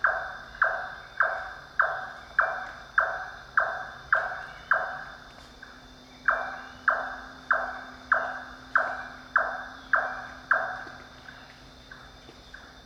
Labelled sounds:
Large-tailed Nightjar (Caprimulgus macrurus)
- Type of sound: song